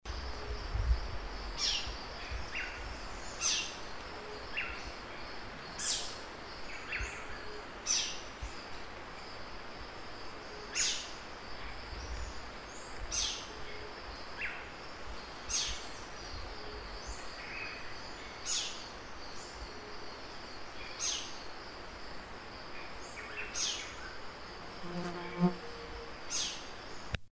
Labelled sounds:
Black-throated Grosbeak (Saltator fuliginosus)
- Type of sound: call
- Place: Reserva Ecológica de Guapiaçu, RJ, Brazil
- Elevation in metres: 630
- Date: 2006-08-26 10:00